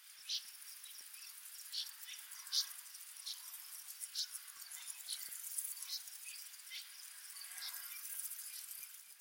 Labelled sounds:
Sahel Paradise Whydah (Vidua orientalis)
- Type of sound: call
- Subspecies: orientalis
- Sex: male
- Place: Lac Tanma, Thies, Senegal
- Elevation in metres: 0
- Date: 2016-10-16 10:00
- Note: Male calling several times in flight after taking off